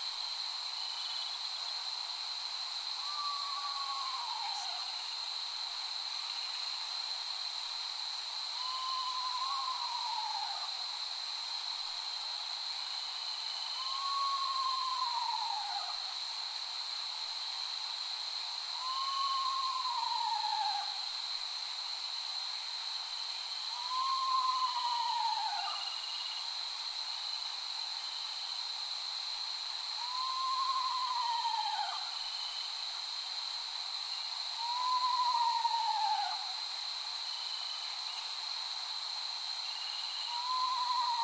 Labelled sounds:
Eastern Screech Owl (Megascops asio)
- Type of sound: song